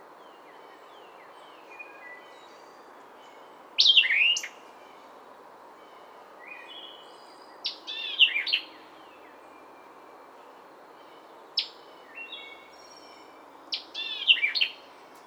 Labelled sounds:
White-eyed Vireo (Vireo griseus)
- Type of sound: song